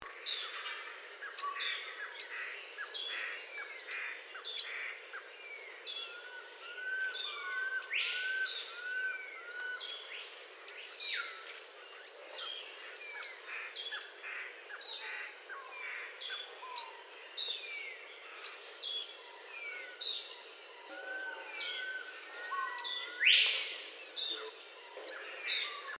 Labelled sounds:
Paradise Tanager (Tangara chilensis)
- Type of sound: song
- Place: Cristalino Jungle Lodge, MT, Brazil
- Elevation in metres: 250
- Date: 2009-10-07 05:50